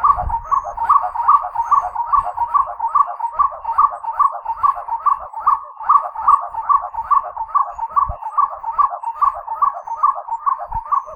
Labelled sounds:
Spot-winged Wood Quail (Odontophorus capueira)
- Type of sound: song